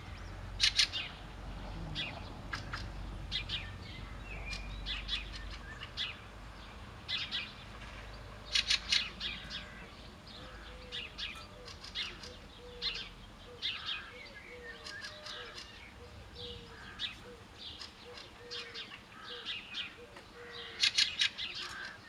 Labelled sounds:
Fieldfare (Turdus pilaris)
- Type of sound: call